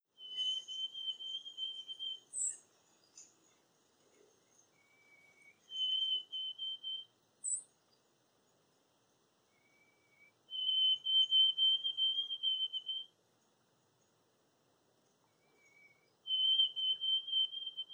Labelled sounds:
White-throated Sparrow (Zonotrichia albicollis)
- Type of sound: call, song
- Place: Corrales Bosque near Dixon Road, Sandoval County, New Mexico, United States
- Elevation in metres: 1500
- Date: 2017-04-07 11:30
- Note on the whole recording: Call heard while walking trail along river, emanating from dense thicket. Heard it, attempted to record, bird went silent. Waited. Spend 30 minutes trying to track it down and got good recording ("video" on cell phone). Saw fleeting glimpse of it along with some White-crowned Sparrows that were foraging in same patch. Guy with unleashed dog came along, so that was that. Bird did not appear again but did vocalize. Both Myrtle and Audubon's Yellow-rumped Warblers in same area. Have never heard this vocalization before. File was brought into Audacity, where audio was extracted. Minor notch filter applied. Two passes of Noise Filter then applied (from background sample). Volume enhanced mildly (it was pretty loud in the field). File exported as .mp3 (and .wav)